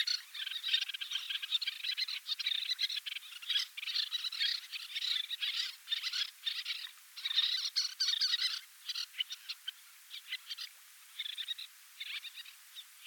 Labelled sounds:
Little Tern (Sternula albifrons)
- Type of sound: alarm call, flight call
- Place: Arta, Epirus, Ipiros Ditiki Makedonia, Greece
- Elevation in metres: 0
- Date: 2016-06-15 12:19